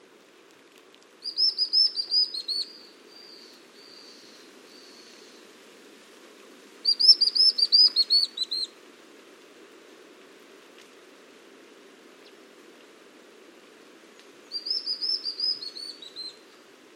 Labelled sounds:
White-bibbed Antbird (Myrmoderus loricatus)
- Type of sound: song